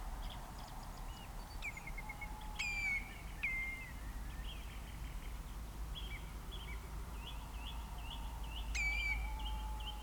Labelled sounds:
Common Redshank (Tringa totanus)
- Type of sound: call, song
- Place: Dervaig, Argyll and Bute, Scotland, United Kingdom
- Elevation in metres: 0
- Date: 2015-04-15 22:01
- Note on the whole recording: Redshank calls ... not filtered ... open lavalier mics on T bar